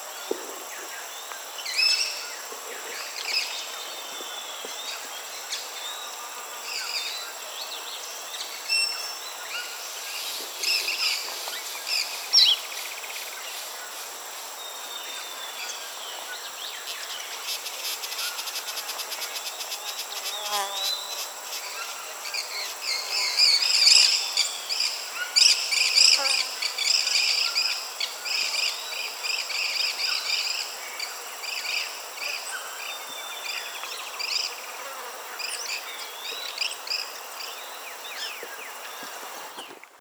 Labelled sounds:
Black-capped Parakeet (Pyrrhura rupicola)
- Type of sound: flight call